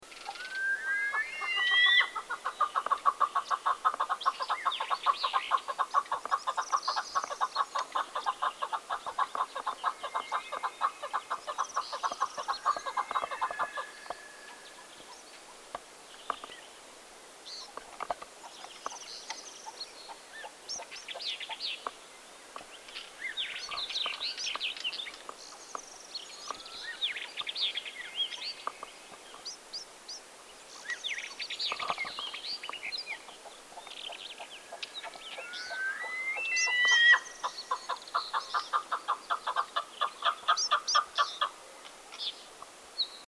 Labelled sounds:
Chukar Partridge (Alectoris chukar)
- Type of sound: call
- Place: Baga Bogt, Baruunbayan-Ulaan, Övörkhangai, Mongolia
- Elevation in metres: 2450
- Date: 2017-05-27 07:00